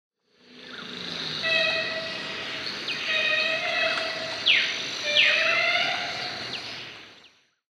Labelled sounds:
Dusky Moorhen (Gallinula tenebrosa)
- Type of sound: call
- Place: Royal National Park, New South Wales, Australia
- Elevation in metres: 60
- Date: 2013-04-09 08:30